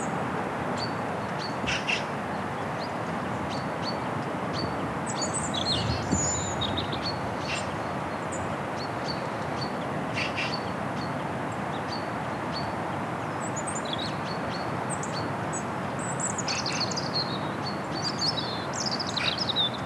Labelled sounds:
Eurasian Magpie (Pica pica)
- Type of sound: song
- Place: Vila Nova de Cacela (near Tavira), Vila Real de Santo António, Faro, Portugal
- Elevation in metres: 0
- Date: 2019-10-27 07:42